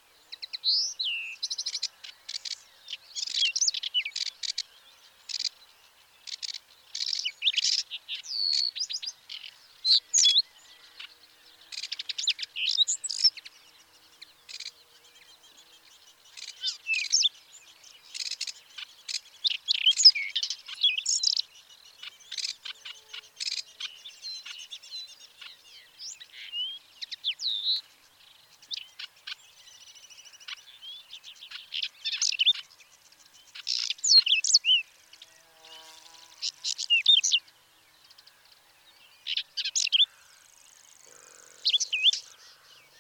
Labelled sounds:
Whinchat (Saxicola rubetra)
- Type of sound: song